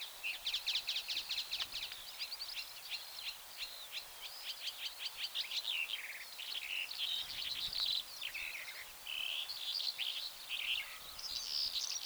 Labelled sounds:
Calandra Lark (Melanocorypha calandra)
- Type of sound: song